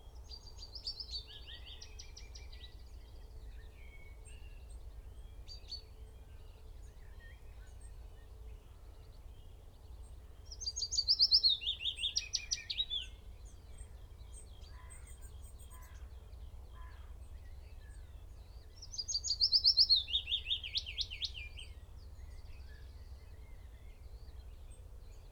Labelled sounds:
Willow Warbler (Phylloscopus trochilus)
- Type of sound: song